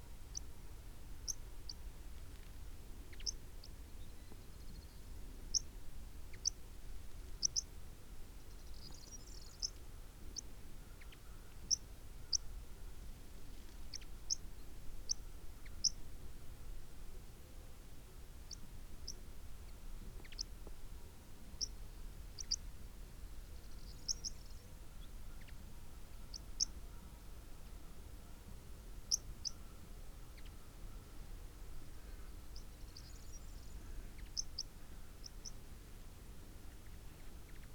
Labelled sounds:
Corn Bunting (Emberiza calandra)
- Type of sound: call